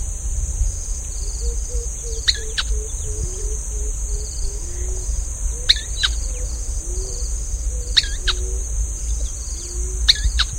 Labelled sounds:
White-browed Crake (Poliolimnas cinereus)
- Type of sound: call